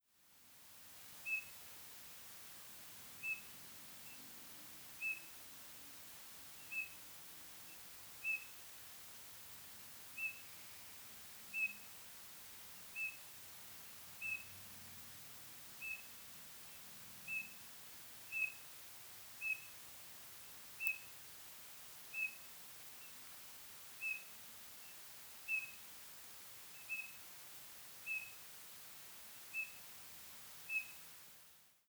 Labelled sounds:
Eurasian Bullfinch (Pyrrhula pyrrhula)
- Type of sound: call
- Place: Saint-Marcel, Aosta Valley, Aosta Valley, Italy
- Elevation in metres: 1600
- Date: 2021-03-20 17:41